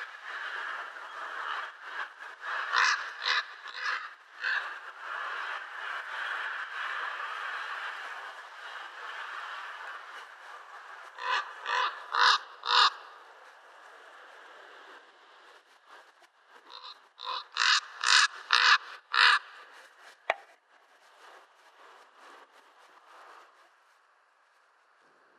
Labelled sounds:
Northern Raven (Corvus corax)